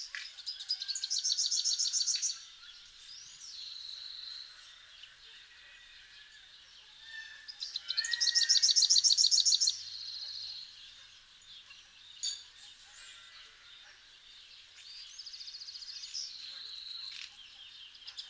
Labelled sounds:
Rufous-capped Warbler (Basileuterus rufifrons)
- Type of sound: song
- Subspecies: dugesi
- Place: San agustin Etla, Pequeña colina, Mexico
- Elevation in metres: 1700
- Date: 2020-05-22 07:30